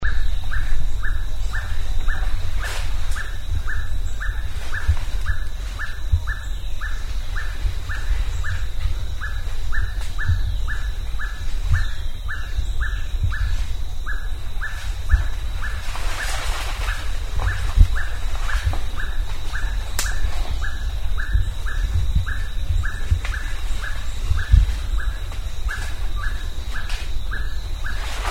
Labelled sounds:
Blackish Tapaculo (Scytalopus latrans)
- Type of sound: song
- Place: San Bernardo (Cundinamarca), Colombia
- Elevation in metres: 2500
- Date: 2008-08-03 05:55